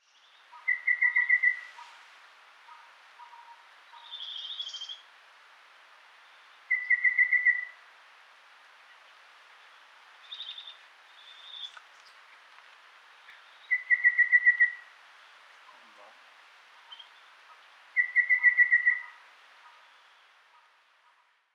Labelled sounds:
Golden Babbler (Cyanoderma chrysaeum)
- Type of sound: song
- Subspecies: auratum
- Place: Phou Sam Soum, Xiangkhouang, Laos
- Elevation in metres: 2400
- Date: 2021-01-18 14:00
- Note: Same as XC616800